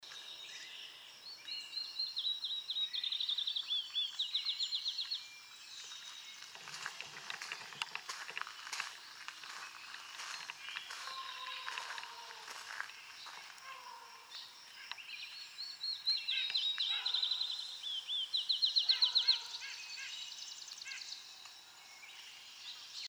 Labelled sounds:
Field Sparrow (Spizella pusilla)
- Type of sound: song
- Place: Bald Mountain Park, North RA, Oakland County, MI, United States
- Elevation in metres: 280
- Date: 2016-07-08 08:30
- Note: A bird from same area of XC325809. Still couldn't see the bird. Sang only twice and I was lucky to record it, again. Editing: High-pass filter, cutoff frequency 1kHz, some amplification. Equipment: Olympus WS-822 digital recorder with Wildtronics Mono amplified parabolic microphone